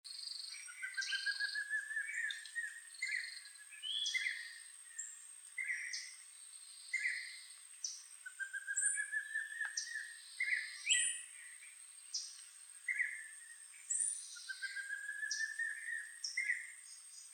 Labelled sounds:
Greyish Mourner (Rhytipterna simplex)
- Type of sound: veper song
- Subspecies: frederici
- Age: adult
- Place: Sadiri Lodge, Bolivia
- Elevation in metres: 900
- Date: 2023-11-07 17:57
- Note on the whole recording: vesper song counter-singing to another behind me; not seen; sun going behind the ridge, a half hour before official sunset; interval shortened at 1:08 after two terminal notes connected to the previous song, and before four connected to the next song, the other bird faintly audible; other bird is XC861153